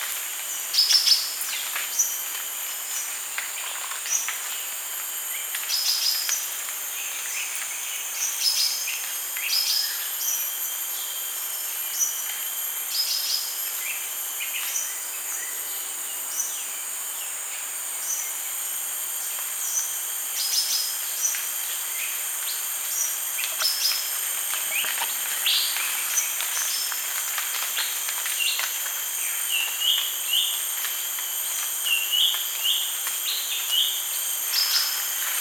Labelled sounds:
Blue-winged Leafbird (Chloropsis moluccensis)
- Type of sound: call
- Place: Central Catchment Nature Reserve, Singapore
- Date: 2020-02-12 10:05
- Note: Male. There were multiple birds, but possibly same individual as my other recording taken 5 minutes apart. The song towards the end surprisingly complex for a Blue-winged Leafbird